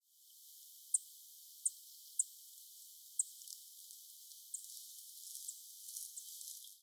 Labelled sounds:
Cirl Bunting (Emberiza cirlus)
- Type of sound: flight call
- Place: Alvega e Concavada (near Concavada), Abrantes, Santarém, Portugal
- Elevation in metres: 70
- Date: 2021-01-29 12:00